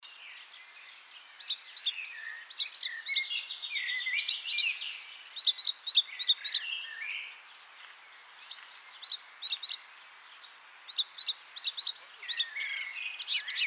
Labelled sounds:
Icterine Warbler (Hippolais icterina)
- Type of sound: song
- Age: adult
- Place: D, B, Spandau, Wröhmännerpark, Germany
- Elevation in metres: 30
- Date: 2019-05-26 16:52